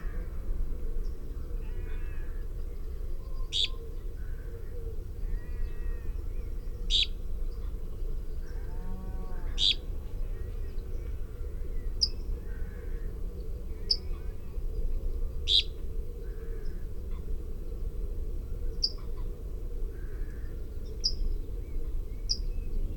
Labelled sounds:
Corn Bunting (Emberiza calandra)
- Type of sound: call
- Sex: male
- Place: Ryedale District (near West Lutton), North Yorkshire, England, United Kingdom
- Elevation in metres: 120
- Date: 2008-07-22 06:05
- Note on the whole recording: Corn bunting calls ... not filtered ... parabolic